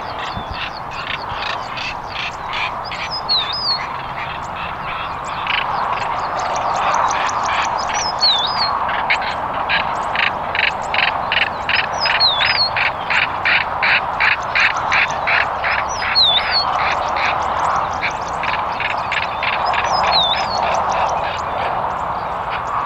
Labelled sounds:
Rufous-naped Lark (Mirafra africana)